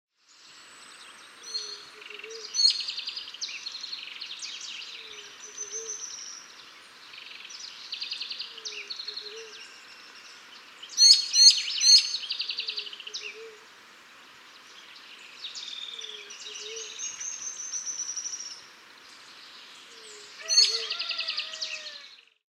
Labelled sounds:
Chiguanco Thrush (Turdus chiguanco)
- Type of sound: call
- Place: Potreros de Yala, Jujuy, Argentina
- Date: 2013-10-19 08:00